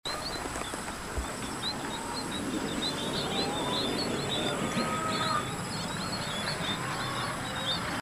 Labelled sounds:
Grey-headed Mannikin (Lonchura caniceps)
- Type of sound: call
- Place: Pacific Adventist University campus, nr Port Moresby, Papua New Guinea
- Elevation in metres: 30